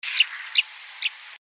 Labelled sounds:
Long-billed Pipit (Anthus similis)
- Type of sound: flight call
- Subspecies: jerdoni
- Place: Tal Chapar, Rajasthan, India
- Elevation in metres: 300
- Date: 2014-01-13 14:40
- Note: Almost certainly the same individual as on XC165830